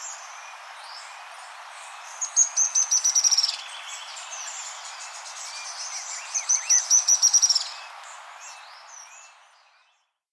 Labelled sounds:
Pallid Spinetail (Cranioleuca pallida)
- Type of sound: song